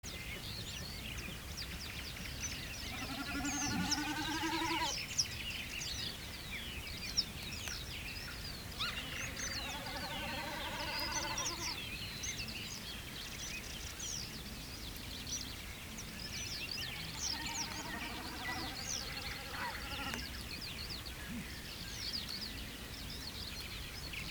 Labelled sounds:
Common Snipe (Gallinago gallinago)
- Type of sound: song
- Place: Khvadukasy, Krasnochetayskiy rayon, Chuvashia, Russian Federation
- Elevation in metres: 60
- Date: 2017-05-27 07:00